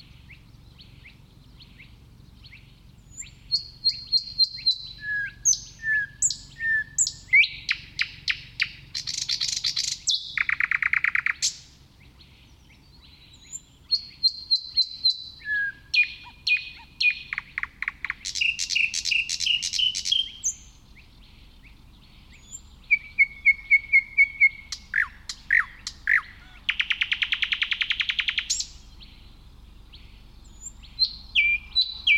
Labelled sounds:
Thrush Nightingale (Luscinia luscinia)
- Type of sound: song